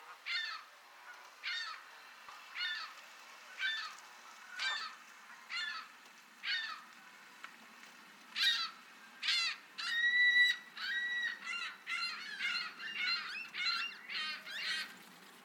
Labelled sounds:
Ring-billed Gull (Larus delawarensis)
- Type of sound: call
- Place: Loveland, Larimer County, Colorado, United States
- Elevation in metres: 1500
- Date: 2016-03-13 11:30
- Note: Suburban park duck-feeding area (North Lake Park). Recording filtered for clarity and spliced to remove interfering bird sounds